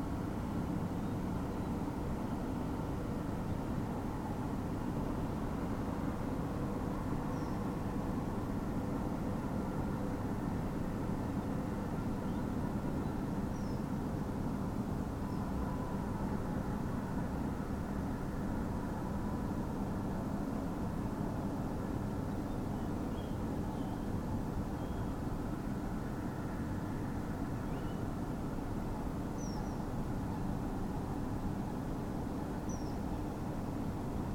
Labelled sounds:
Common Kingfisher (Alcedo atthis)
- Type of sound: nocturnal flight call